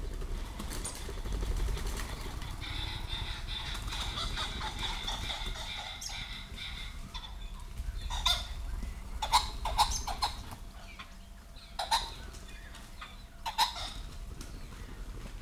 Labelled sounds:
Common Pheasant (Phasianus colchicus)